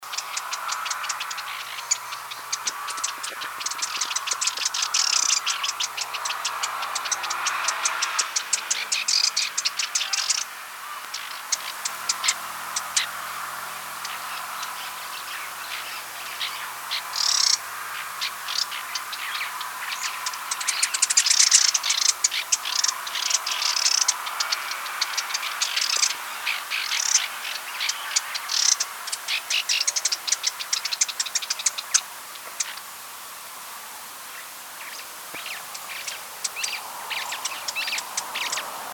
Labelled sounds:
Buff-bellied Warbler (Phyllolais pulchella)
- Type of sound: call
- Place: near Baringo Lake, Kenya
- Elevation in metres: 1000
- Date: 2018-11-20 17:35